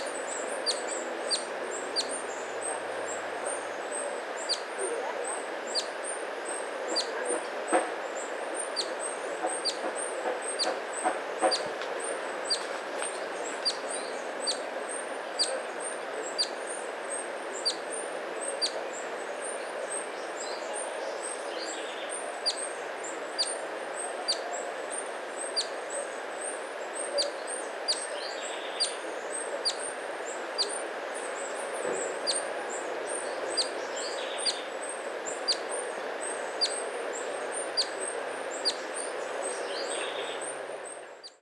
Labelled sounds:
Long-billed Starthroat (Heliomaster longirostris)
- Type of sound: call